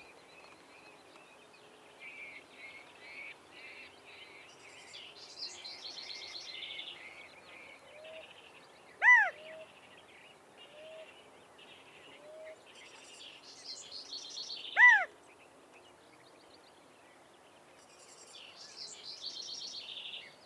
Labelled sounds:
California Quail (Callipepla californica)
- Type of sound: call